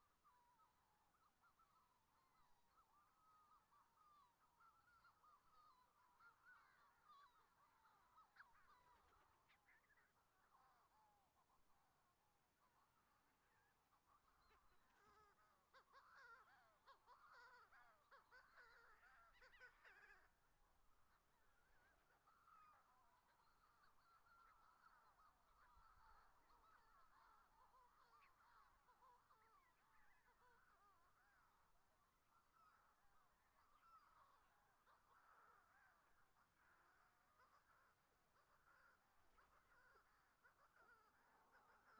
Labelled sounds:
Manx Shearwater (Puffinus puffinus)
- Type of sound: call, wing beats
- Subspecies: puffinus
- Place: Isle of Rum, Scotland, United Kingdom
- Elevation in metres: 650
- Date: 2021-07-11 00:10